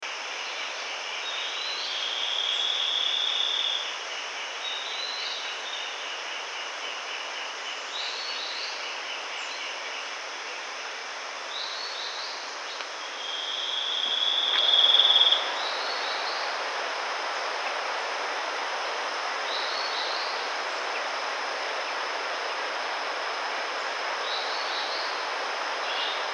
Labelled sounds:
White-breasted Babbler (Stachyris grammiceps)
- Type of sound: song
- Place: Gunung Halimun National Park, Java, Indonesia
- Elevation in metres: 1000
- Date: 2012-11-03
- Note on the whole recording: Same bird as on XC166749, XC166752